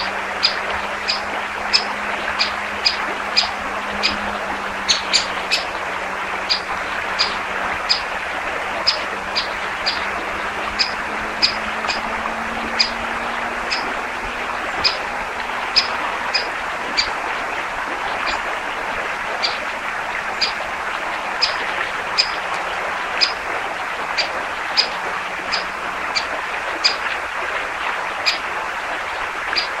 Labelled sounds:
Great Spotted Woodpecker (Dendrocopos major)
- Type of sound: call